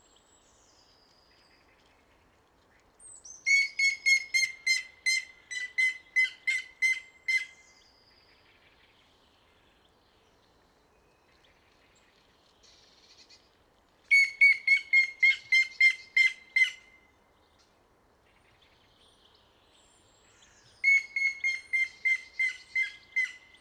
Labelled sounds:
Grey-headed Woodpecker (Picus canus)
- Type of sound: song